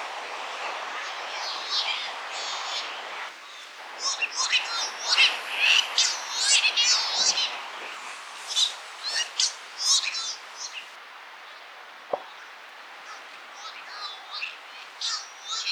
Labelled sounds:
Scopoli's Shearwater (Calonectris diomedea)